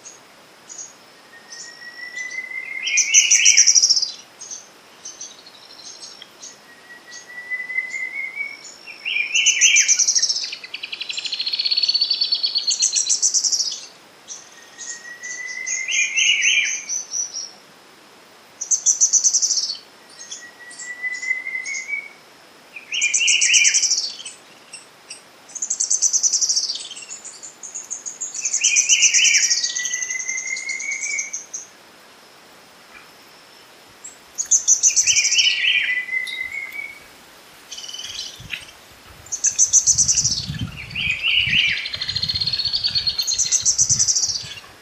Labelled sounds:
Pallid Spinetail (Cranioleuca pallida)